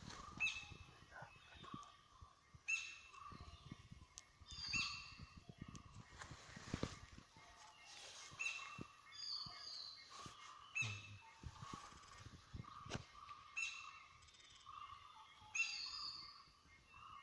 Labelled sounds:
White-bellied Woodpecker (Dryocopus javensis)
- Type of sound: call